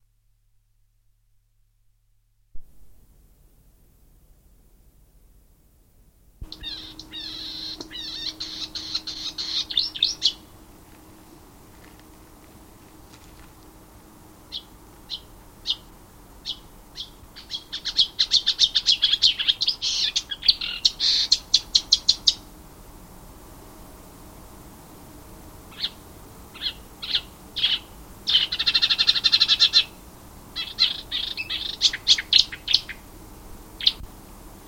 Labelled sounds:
Marsh Warbler (Acrocephalus palustris)
- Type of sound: song
- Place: Vřesová, Sokolov District, Karlovy Vary Region, Czech Republic
- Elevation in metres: 480
- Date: 2016-06-20 02:00
- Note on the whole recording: Same bird as XC326198. In this part of the recording, it sounds more like a normal Marsh warbler to me